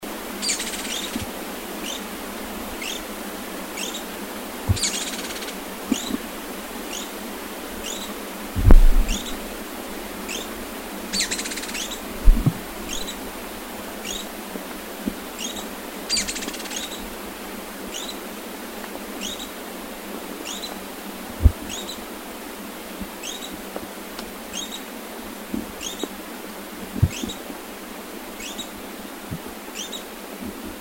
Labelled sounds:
Serra do Mar Tyrannulet (Phylloscartes difficilis)
- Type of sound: call, song
- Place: Serra do Mar State Park. Curucutú, Brazil
- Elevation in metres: 800
- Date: 2011-03-11 07:00